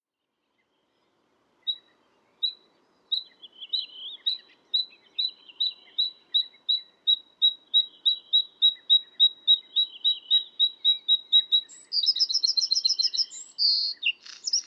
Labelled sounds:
Bluethroat (Luscinia svecica)
- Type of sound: song
- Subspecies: cyanecula
- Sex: male
- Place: Hössjö, Umeå, Västerbottens län, Sweden
- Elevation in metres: 80
- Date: 2018-05-27 22:30